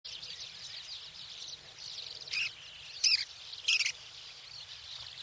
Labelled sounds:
Mediterranean Short-toed Lark (Alaudala rufescens)
- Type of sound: call
- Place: el planerón, belchite, zaragoza, aragón, Spain
- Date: 2017-04-25